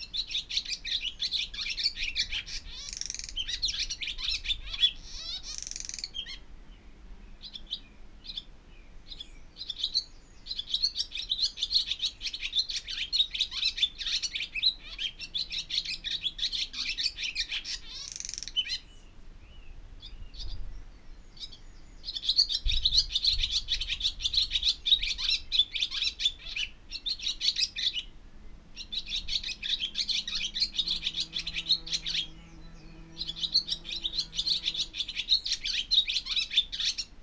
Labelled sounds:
Barn Swallow (Hirundo rustica)
- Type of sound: song